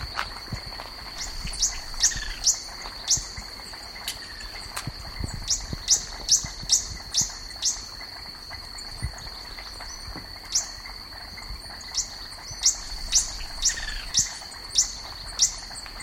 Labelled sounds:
Ruddy Tody-Flycatcher (Poecilotriccus russatus)
- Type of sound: song
- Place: La Escalera, Bolívar, Venezuela
- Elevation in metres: 1400